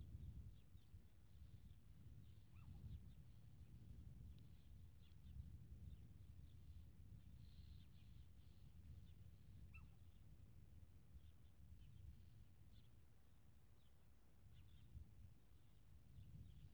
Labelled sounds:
Little Owl (Athene noctua)
- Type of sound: call